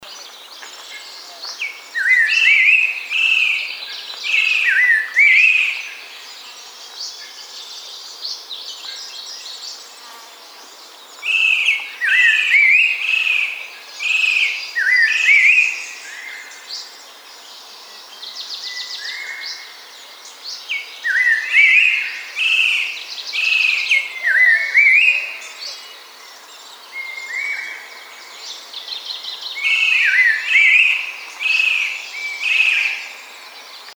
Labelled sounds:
Barred Laughingthrush (Ianthocincla lunulata)
- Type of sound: song
- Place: Erlangshan, Sichuan, China
- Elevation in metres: 2440
- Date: 2014-06-03 09:11